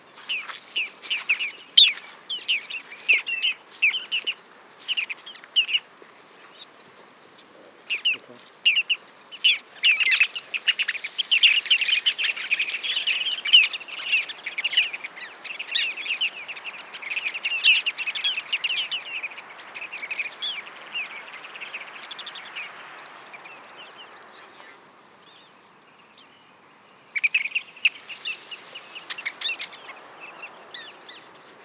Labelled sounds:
Ruddy Turnstone (Arenaria interpres)
- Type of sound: flight call
- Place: Île-de-Sein, Finistère, Bretagne, France
- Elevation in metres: 0
- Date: 2020-09-06 08:00